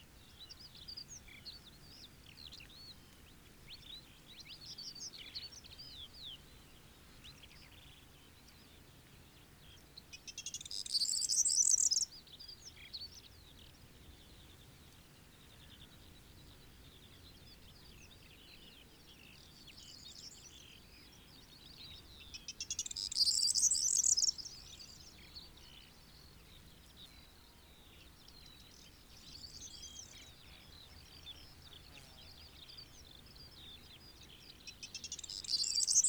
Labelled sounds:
Corn Bunting (Emberiza calandra)